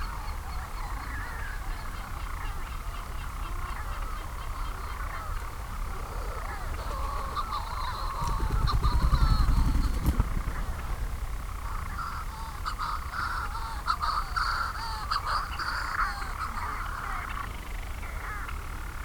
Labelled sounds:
Manx Shearwater (Puffinus puffinus)